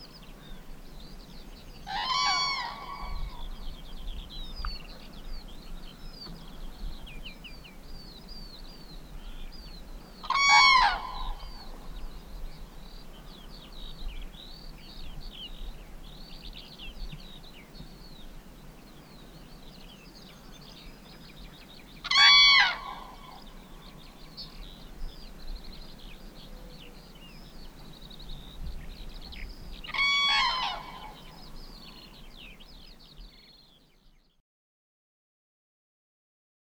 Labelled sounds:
Common Crane (Grus grus)
- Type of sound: call